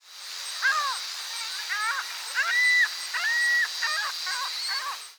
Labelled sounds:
Ring-billed Gull (Larus delawarensis)
- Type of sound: song
- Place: Prewitt Reservoir, Washington County, Colorado, United States
- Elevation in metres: 1200
- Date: 2016-08-03 16:00
- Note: Sitting on a small sand spit near the reservoir edge